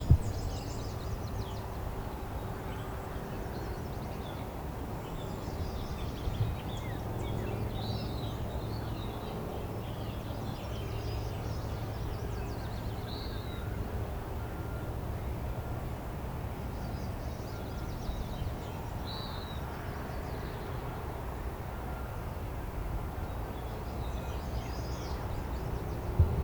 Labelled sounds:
Western Wood Pewee (Contopus sordidulus)
- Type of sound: song
- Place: Great Falls, Cascade County, Montana, United States
- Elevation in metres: 1000
- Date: 2016-06-03 13:57